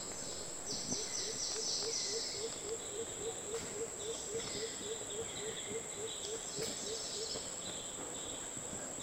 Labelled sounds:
Lemon Dove (Columba larvata)
- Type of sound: call
- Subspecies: simplex
- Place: Caué, São Tomé, Sao Tome
- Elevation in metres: 100
- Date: 2018-01-17 11:30